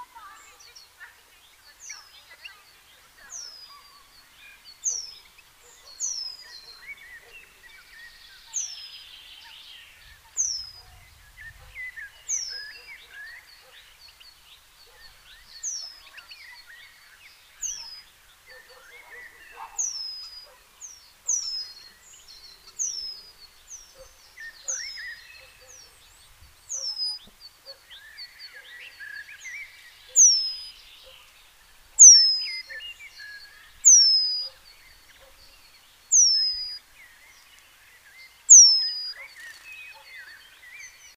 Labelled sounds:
Eurasian Penduline Tit (Remiz pendulinus)
- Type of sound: call male